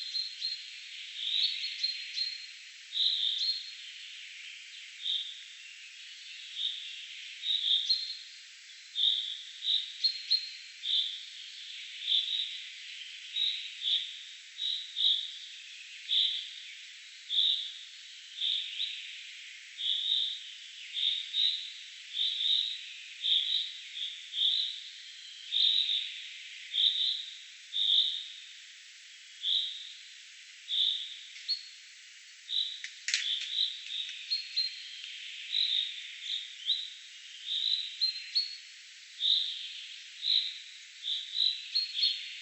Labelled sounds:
Common Chaffinch (Fringilla coelebs)